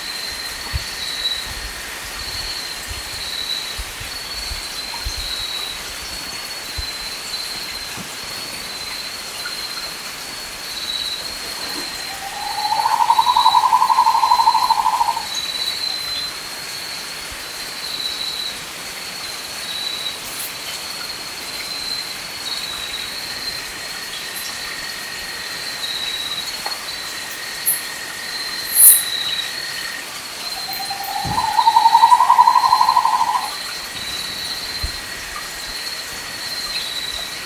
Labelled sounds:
Middle American Screech Owl (Megascops guatemalae)